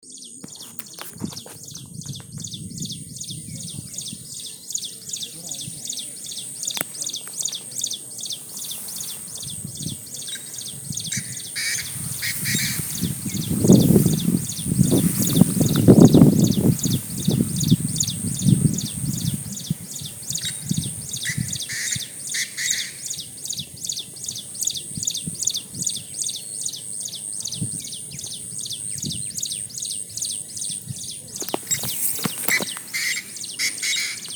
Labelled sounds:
Jungle Prinia (Prinia sylvatica)
- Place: Haji Malang, Thane, Maharashtra, India
- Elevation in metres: 160
- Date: 2019-09-22 09:00